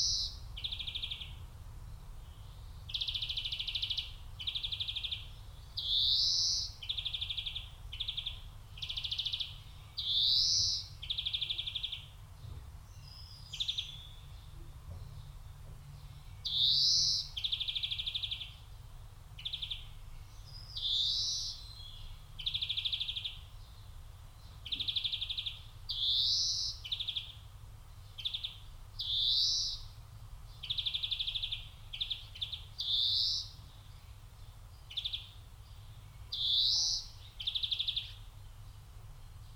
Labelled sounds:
European Greenfinch (Chloris chloris)
- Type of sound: song